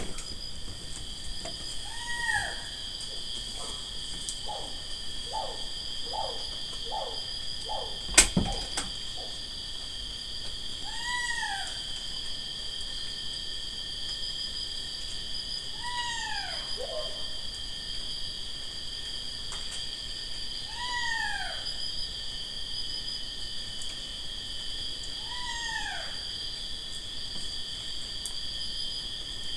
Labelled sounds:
Mottled Owl (Strix virgata)
- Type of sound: call, song
- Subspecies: virgata
- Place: Milpe Bird Sanctuary MCF., Ecuador
- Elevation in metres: 1200
- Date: 2021-12-18 02:30